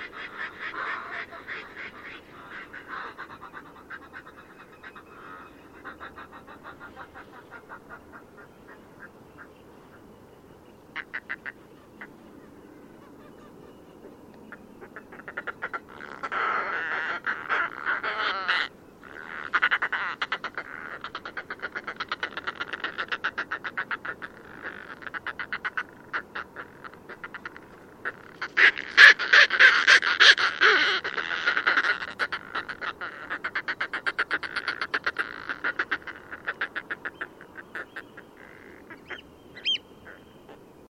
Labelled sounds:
Northern Fulmar (Fulmarus glacialis)
- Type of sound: call